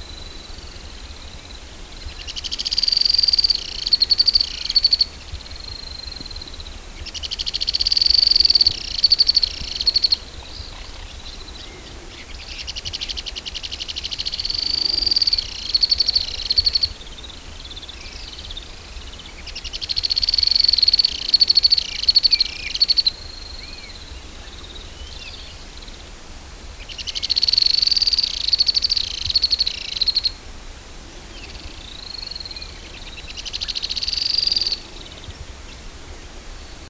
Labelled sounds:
Rusty-vented Canastero (Asthenes dorbignyi)
- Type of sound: dawnsong